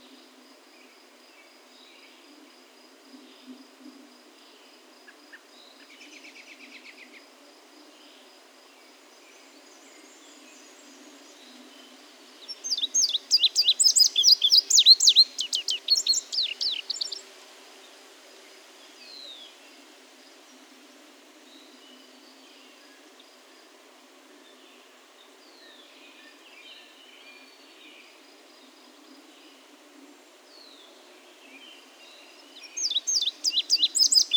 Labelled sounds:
Indigo Bunting (Passerina cyanea)
- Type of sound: song